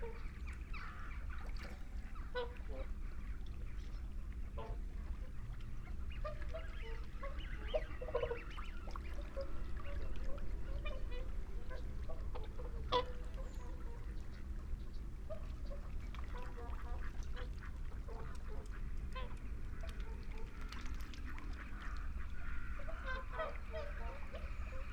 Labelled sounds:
Whooper Swan (Cygnus cygnus)